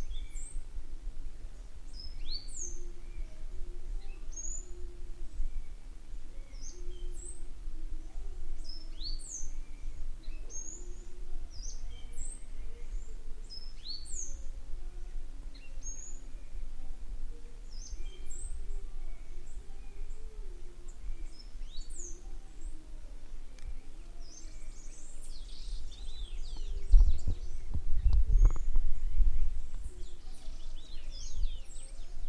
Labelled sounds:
Grey-browed Brushfinch (Arremon assimilis)
- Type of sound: song